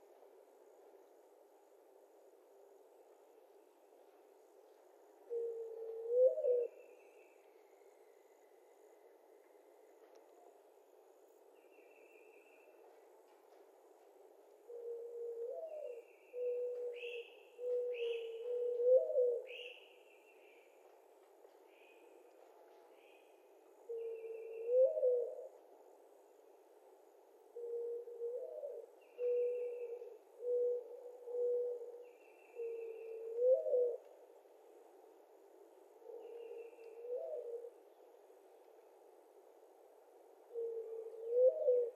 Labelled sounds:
Mourning Dove (Zenaida macroura)
- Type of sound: song